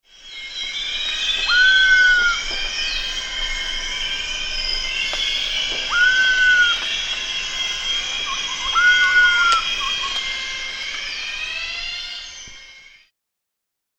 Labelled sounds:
Giant Pitta (Hydrornis caeruleus)
- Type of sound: song
- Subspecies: hosei
- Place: Malaysia Danum Valley, Sabah, Borneo, Malaysia
- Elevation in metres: 240